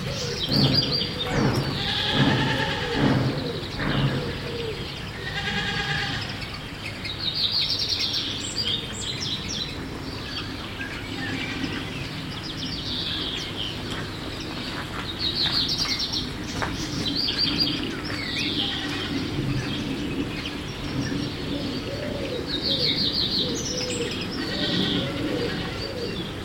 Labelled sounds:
Common Redstart (Phoenicurus phoenicurus)
- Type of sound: song